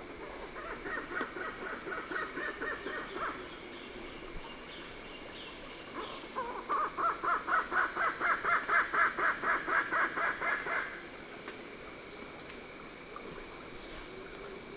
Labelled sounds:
Invisible Rail (Habroptila wallacii)
- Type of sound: song